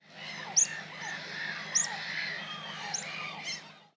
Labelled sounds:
European Rock Pipit (Anthus petrosus)
- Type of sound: flight call
- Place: Lövöbådan, Västerbottens län, Sweden
- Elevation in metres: 0
- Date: 2020-04-22 06:30